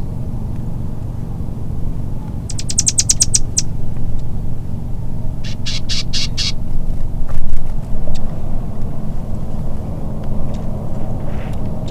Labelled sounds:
Black-tailed Gnatcatcher (Polioptila melanura)
- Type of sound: song